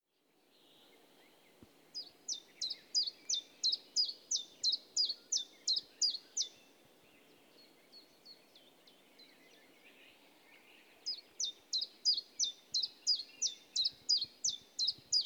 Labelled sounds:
Common Chiffchaff (Phylloscopus collybita)
- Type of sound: song
- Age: adult
- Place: Gmina Gołdap (near Czarnowo Wielkie), gołdapski, warmińsko-mazurskie, Poland
- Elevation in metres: 190
- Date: 2020-04-27 06:30
- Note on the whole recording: Mixed forest's edge by the meadow